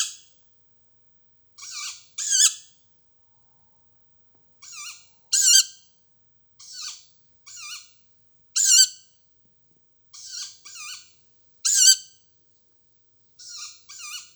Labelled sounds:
Tawny Owl (Strix aluco)